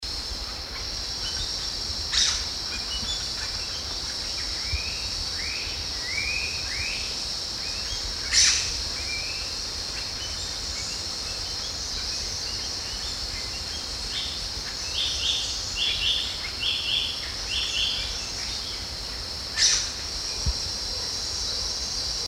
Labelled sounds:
Makira Honeyeater (Meliarchus sclateri)
- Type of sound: call
- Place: mid Baranaigasi Ridge, Makira, Solomon Islands
- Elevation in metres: 550
- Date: 2006-12-04 10:30
- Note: Not seen. Tape ref. B 501-507